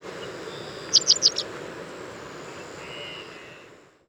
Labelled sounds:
Paddyfield Pipit (Anthus rufulus)
- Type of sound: call
- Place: Da Lat Botanical garden, Lam Dong, Vietnam
- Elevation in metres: 1500
- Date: 2013-01-06 13:33
- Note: Call from flushed bird